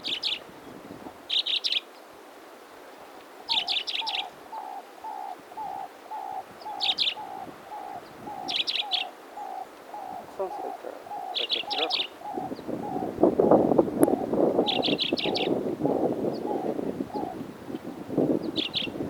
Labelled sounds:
Vinaceous Dove (Streptopelia vinacea)
- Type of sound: song
- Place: Bouna, Savanes, Ivory Coast
- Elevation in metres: 200
- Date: 2018-01-25 11:30
- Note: apart from the Bush Petronia singing, there is a series of raucous and sonourous calls at c. 900 Hz, heard in savannah habitat not far from gallery forest along a small stream. As per the forum discussion on this recording, this is a second song type of Vinaceous Dove, with a single note rather than the typical 3-note song